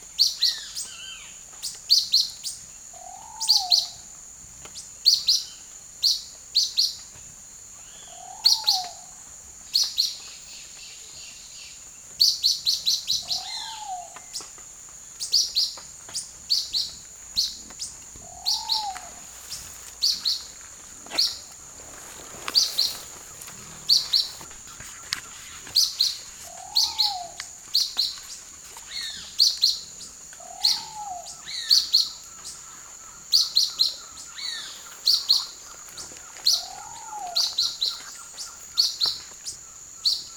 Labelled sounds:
Spot-backed Antbird (Hylophylax naevius)
- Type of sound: call